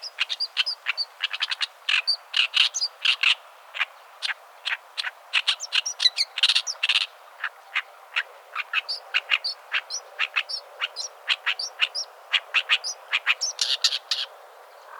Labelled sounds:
Oriental Reed Warbler (Acrocephalus orientalis)
- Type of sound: song